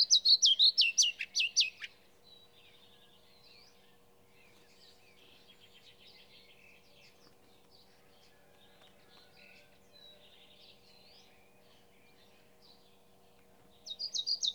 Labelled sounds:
European Pied Flycatcher (Ficedula hypoleuca)
- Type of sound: song